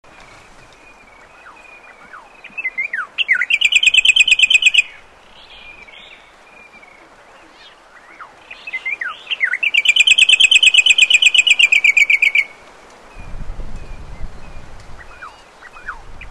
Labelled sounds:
White-browed Robin-Chat (Cossypha heuglini)
- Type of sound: song
- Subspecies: heuglini
- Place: Lake Mburo National Park, Uganda
- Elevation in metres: 1255
- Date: 2015-09-10 15:20
- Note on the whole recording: ID uncertain: bird not seen; same as XC; some wind